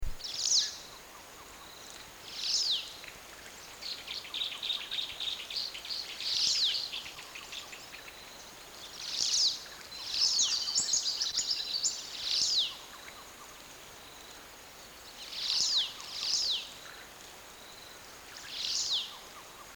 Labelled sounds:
Mascarene Martin (Phedina borbonica)
- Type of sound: call
- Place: Mahajanga Province; Ankarafantsika National Park, Madagascar
- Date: 1993-10-30